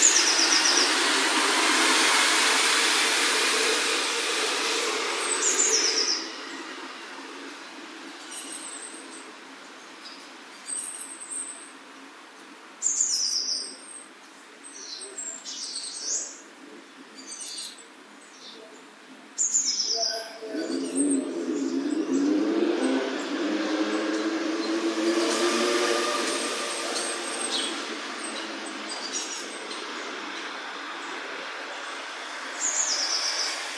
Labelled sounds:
Great Tit (Parus major)